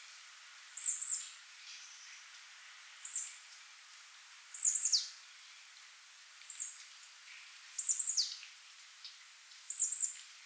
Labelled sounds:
Marsh Tit (Poecile palustris)